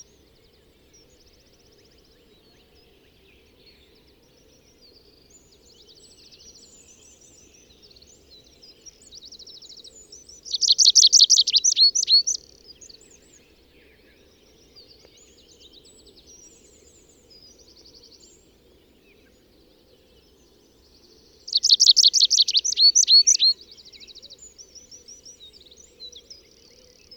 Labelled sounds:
Tree Pipit (Anthus trivialis)
- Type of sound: song